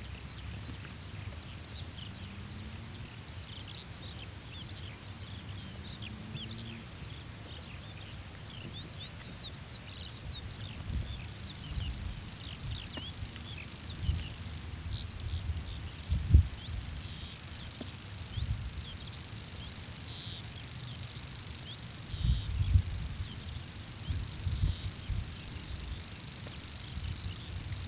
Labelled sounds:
Common Grasshopper Warbler (Locustella naevia)
- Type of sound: song